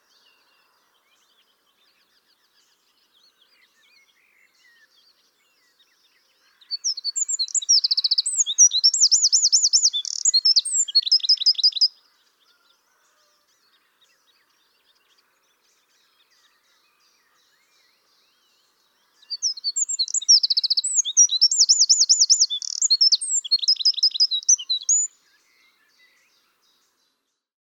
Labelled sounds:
Eurasian Wren (Troglodytes troglodytes)
- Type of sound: song